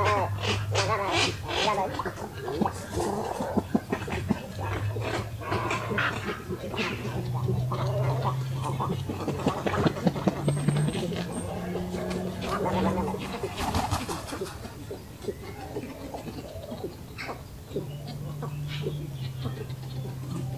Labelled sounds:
Little Egret (Egretta garzetta)